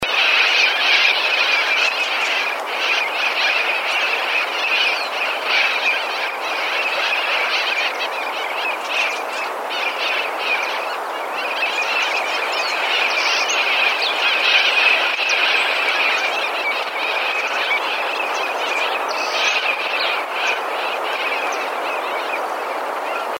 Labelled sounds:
Mitred Parakeet (Psittacara mitratus)
- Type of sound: call
- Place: Above Pariahuanca, Junin dept., Peru
- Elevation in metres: 2100
- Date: 2008-06-14 06:30
- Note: Flight calls from about 80-100 individuals flying high over semi-arid valley